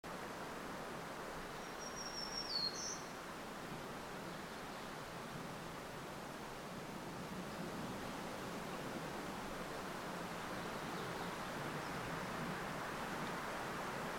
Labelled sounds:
Black-throated Green Warbler (Setophaga virens)
- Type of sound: call, song
- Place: Boston Hollow Road, Ashford, Windham County, Connecticut, United States
- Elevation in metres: 220
- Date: 2017-05-03 15:30